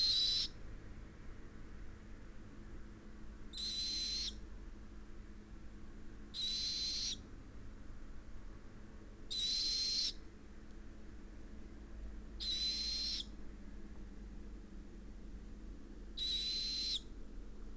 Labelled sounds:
Little Owl (Athene noctua)
- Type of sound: call
- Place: Ryedale District (near Helperthorpe), North Yorkshire, England, United Kingdom
- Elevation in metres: 70
- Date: 2017-07-16 23:05